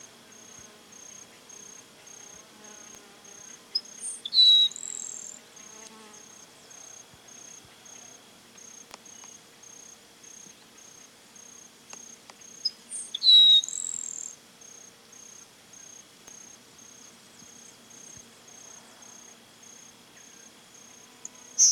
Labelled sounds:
Grassland Sparrow (Ammodramus humeralis)
- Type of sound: song
- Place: Gran Sabana southern side, Bolivar 800 -, Venezuela
- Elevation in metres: 1000
- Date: 2002-07-28 08:30